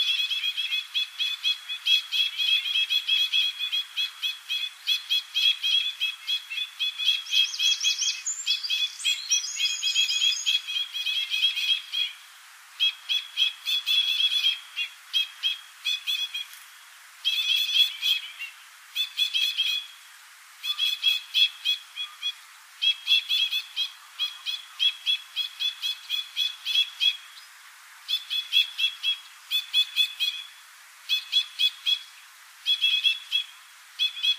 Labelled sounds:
Two-barred Crossbill (Loxia leucoptera)
- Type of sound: call